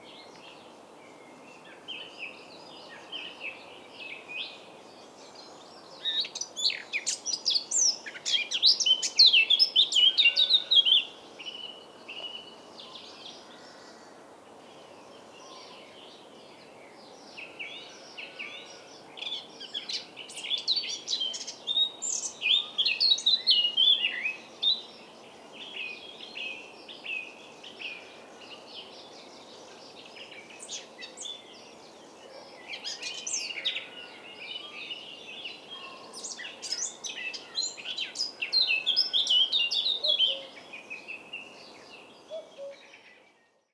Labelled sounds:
Eurasian Blackcap (Sylvia atricapilla)
- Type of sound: song